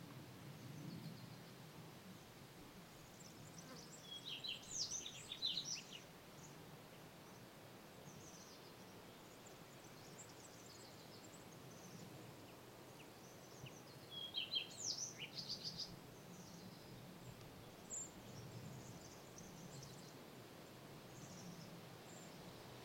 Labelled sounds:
Common Redstart (Phoenicurus phoenicurus)